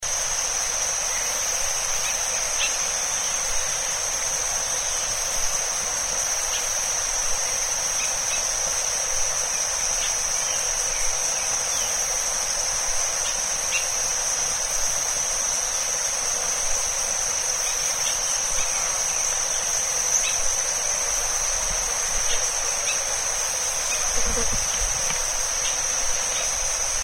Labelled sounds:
Blue-naped Chlorophonia (Chlorophonia cyanea)
- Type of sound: call
- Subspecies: cyanea
- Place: Reserva Yasi Yatere (area PP Mocona), El Soberbio, Guarani, Misiones, Argentina
- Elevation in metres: 140
- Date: 2013-01-29 17:00